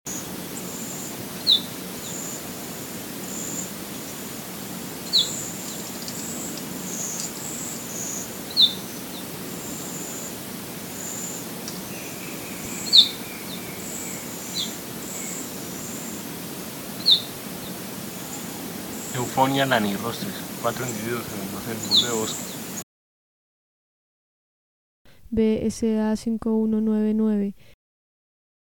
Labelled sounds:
Thick-billed Euphonia (Euphonia laniirostris)
- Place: PNN Tayrona, sectores Cañaveral y Arrecifes, Colombia
- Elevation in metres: 155
- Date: 1996-01-09